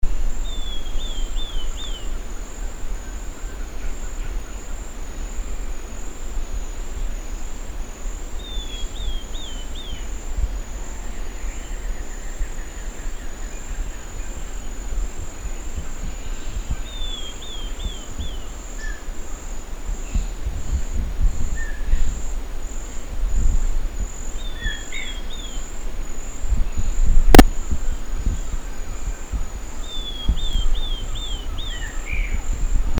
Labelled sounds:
Chestnut-crowned Becard (Pachyramphus castaneus)
- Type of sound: song
- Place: Ramal Seringal Cachoeira, Xapuri, Acre, Brazil
- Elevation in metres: 260
- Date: 2013-06-23 09:00